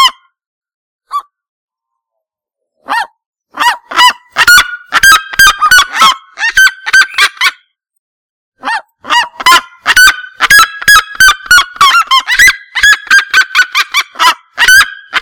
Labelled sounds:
Red-legged Seriema (Cariama cristata)